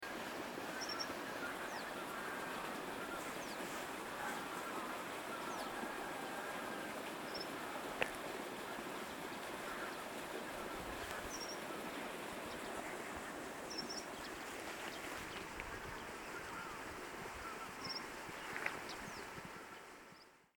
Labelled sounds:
Siberian Accentor (Prunella montanella)
- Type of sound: call
- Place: Ostvorpommern (near Greifswald), Mecklenburg-Vorpommern, Germany
- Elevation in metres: 0
- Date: 2016-10-23 10:20
- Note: 6th record for Germany. (All in 2016)